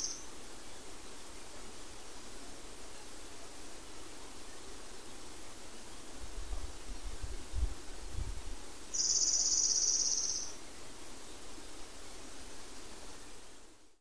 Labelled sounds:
White-sided Flowerpiercer (Diglossa albilatera)
- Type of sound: song